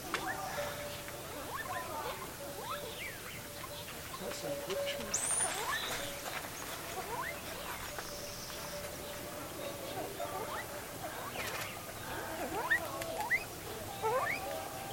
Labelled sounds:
Tibetan Eared Pheasant (Crossoptilon harmani)
- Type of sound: call, song
- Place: Lhasa, Xizang (Tibet), China
- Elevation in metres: 4600
- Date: 2014-07-14 10:30
- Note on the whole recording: Soft contact calls followed by loud song